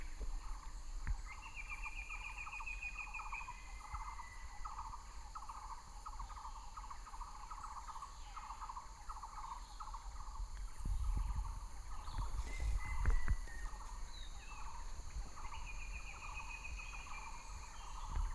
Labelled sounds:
Large Woodshrike (Tephrodornis virgatus)
- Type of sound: call, song
- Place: Garbhanga Forest (near Guwahati), Kamrup Metropolitan, Assam, India
- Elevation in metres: 90
- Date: 2019-04-22 08:00